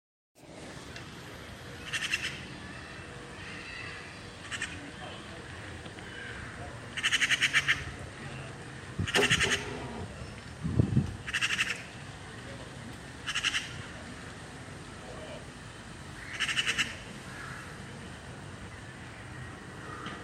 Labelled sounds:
Eurasian Magpie (Pica pica)
- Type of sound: alarm call
- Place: Vasaparken, Stockholm (near Stockholm), Stockholm Municipality, Stockholms län, Sweden
- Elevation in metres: 30
- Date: 2020-08-28 11:30